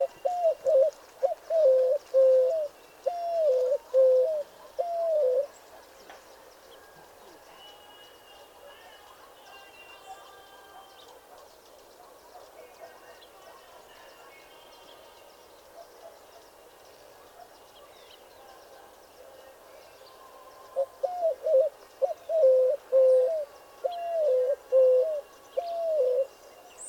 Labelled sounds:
White-winged Dove (Zenaida asiatica)
- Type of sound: song
- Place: San Pablo Etla, San Pablo Etla, Oaxaca, Mexico
- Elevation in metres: 1700
- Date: 2020-12-26 08:30